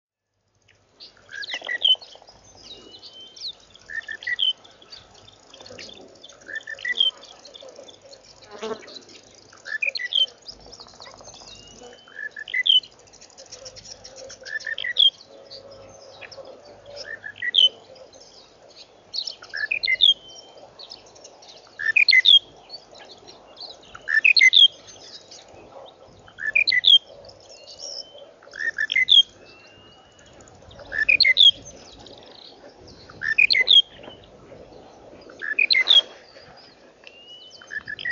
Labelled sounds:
Monotonous Lark (Mirafra passerina)
- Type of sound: song
- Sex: male
- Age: adult
- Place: Letsemeng Local Municipality (near Petrusburg), Xhariep District Municipality, Free State, South Africa
- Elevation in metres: 1300
- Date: 2009-12-10 09:00
- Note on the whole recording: An out-of-range male singing from a roadside telephone wire, in grassland habitat with scattered small trees, close to a few hills. Some editing of recording using high and low pass filtering and normalization